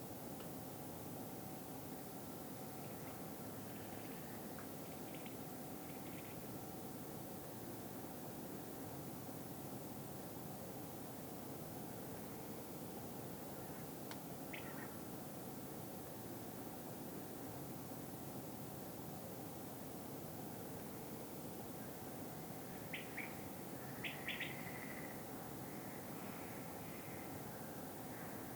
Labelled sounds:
Common Quail (Coturnix coturnix)
- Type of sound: flight call, nocturnal flight call
- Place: Ida Gerhard, Netherlands
- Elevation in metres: 10
- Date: 2020-05-20 02:55
- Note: possibly two, in the beginning there are very quickly repeated calls.... too quick for 1 Quail